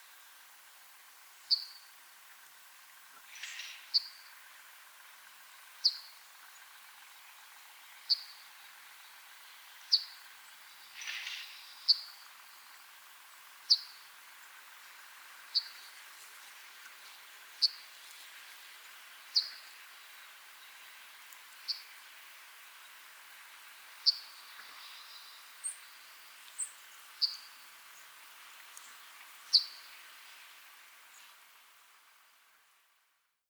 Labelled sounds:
Yellowhammer (Emberiza citrinella)
- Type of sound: call